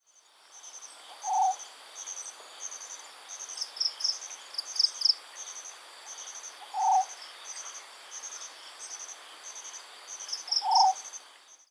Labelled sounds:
Oriental Scops Owl (Otus sunia)
- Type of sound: song
- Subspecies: modestus
- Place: Chidiya Tapu, South Andaman, Andaman and Nicobar Islands, India
- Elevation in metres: 60
- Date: 2022-12-14 18:30